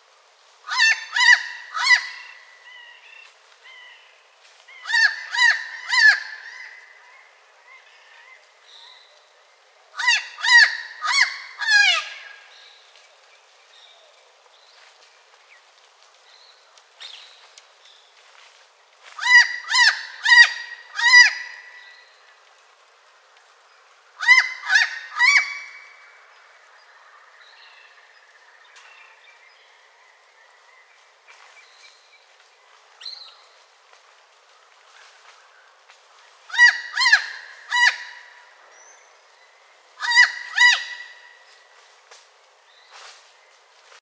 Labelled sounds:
Cuban Crow (Corvus nasicus)
- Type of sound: song